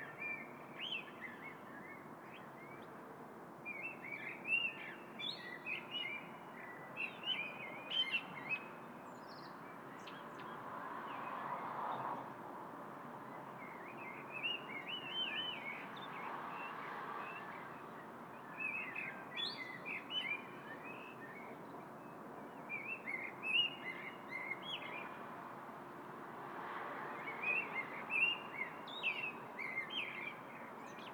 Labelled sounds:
Common Blackbird (Turdus merula)
- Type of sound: song